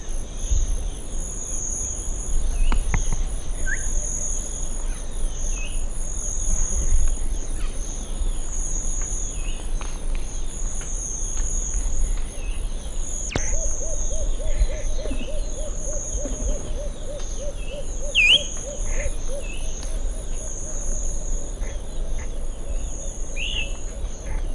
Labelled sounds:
Micronesian Starling (Aplonis opaca)
- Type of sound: call